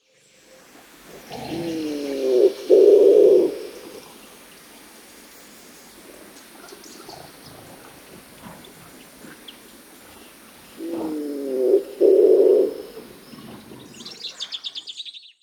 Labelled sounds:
Common Wood Pigeon (Columba palumbus)
- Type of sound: call
- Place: Serranía de Ronda (near Parauta), Málaga, Andalucía, Spain
- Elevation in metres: 1200
- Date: 2016-03-20 08:00